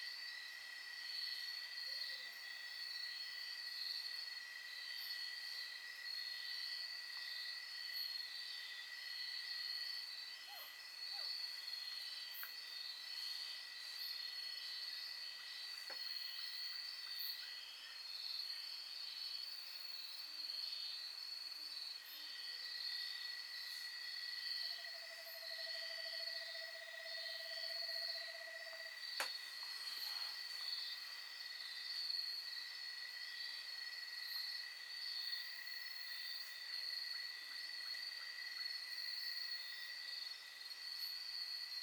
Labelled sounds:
Middle American Screech Owl (Megascops guatemalae)
- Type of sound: song